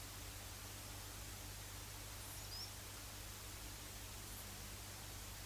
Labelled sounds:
Common Sandpiper (Actitis hypoleucos)
- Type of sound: nocturnal flight call
- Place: Pléhédel, Côtes-d'Armor, Bretagne, France
- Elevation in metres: 90
- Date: 2020-07-18 04:00